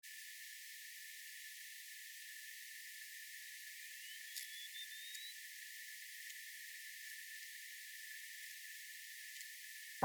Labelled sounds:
Wallcreeper (Tichodroma muraria)
- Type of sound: call
- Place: Elbrusskiy rayon, Kabardino-Balkarskaya Republits, Russian Federation
- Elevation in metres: 2300
- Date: 2016-10-12 10:00